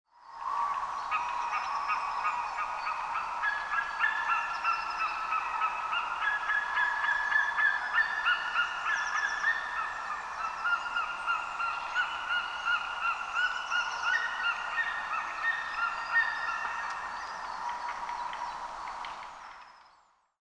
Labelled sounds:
White-tailed Eagle (Haliaeetus albicilla)
- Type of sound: song
- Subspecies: albicilla
- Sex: female, male
- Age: adult
- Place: Gmina Serock (near Serock), Powiat legionowski, Mazowieckie, Poland
- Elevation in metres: 110
- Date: 2021-01-29 12:00